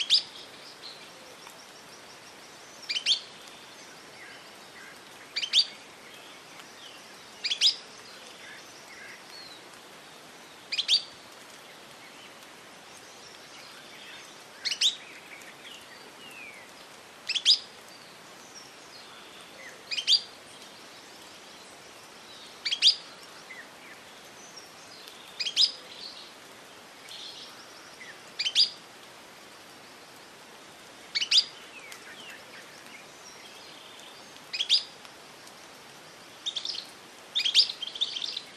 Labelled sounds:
Tawny-crowned Pygmy Tyrant (Euscarthmus meloryphus)